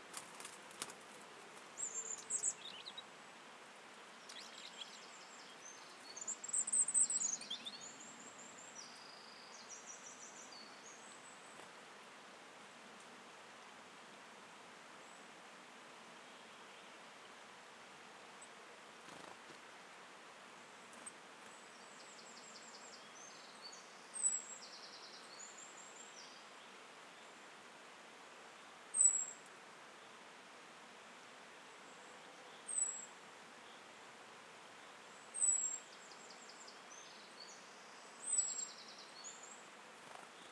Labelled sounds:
European Robin (Erithacus rubecula)
- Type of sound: alarm call